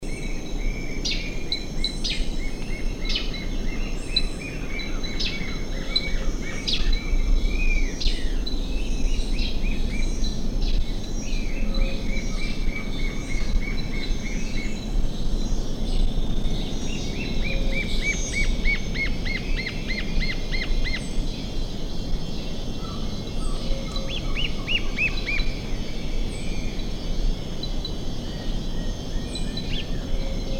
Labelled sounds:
White-flanked Antwren (Myrmotherula axillaris)
- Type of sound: call, song
- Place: São Gabriel da Cachoeira, Amazonas, Brazil
- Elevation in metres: 70
- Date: 1998-12-21 06:35
- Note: right bank of rio Negro - igapó forest - beside fallen tree over small igarapé